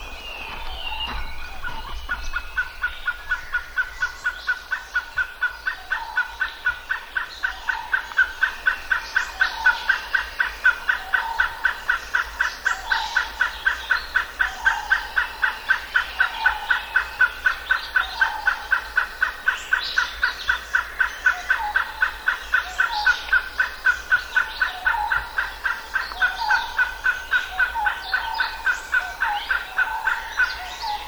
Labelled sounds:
Oriental Pied Hornbill (Anthracoceros albirostris)
- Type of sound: call
- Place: Corbett NP, Uttaranchal, India
- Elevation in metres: 600